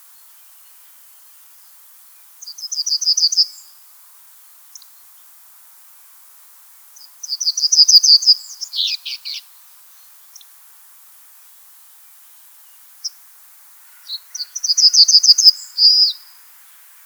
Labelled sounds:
Yellowhammer (Emberiza citrinella)